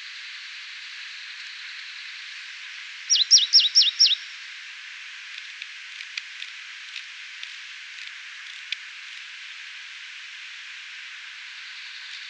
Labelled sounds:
Dusky Warbler (Phylloscopus fuscatus)
- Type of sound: song